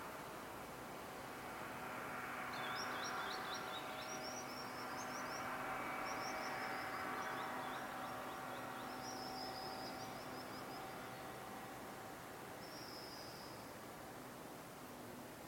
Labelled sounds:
Common Sandpiper (Actitis hypoleucos)
- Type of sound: call, flight call, nocturnal flight call
- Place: Bidasoaldea (near Hondarribia), Gipuzkoa, Euskadi, Spain
- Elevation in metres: 10
- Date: 2021-09-07 00:30